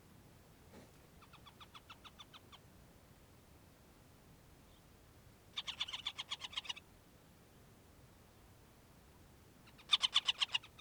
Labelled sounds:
Montagu's Harrier (Circus pygargus)